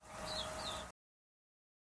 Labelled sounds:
Crested Lark (Galerida cristata)
- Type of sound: call
- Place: PN Ria Formosa--salinas do Ramalhete, Portugal
- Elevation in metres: 0
- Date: 2022-08-26 14:46